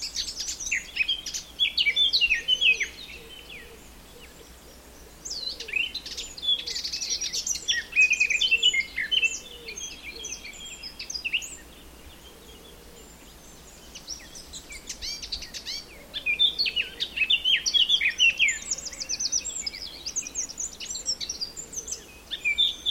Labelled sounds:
Eurasian Blackcap (Sylvia atricapilla)
- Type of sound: song